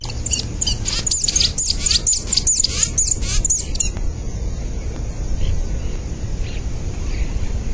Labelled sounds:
Long-tailed Reed Finch (Donacospiza albifrons)
- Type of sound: song
- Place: Nueva Hespérides, Salto, Uruguay
- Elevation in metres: 40
- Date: 2013-05-09 11:00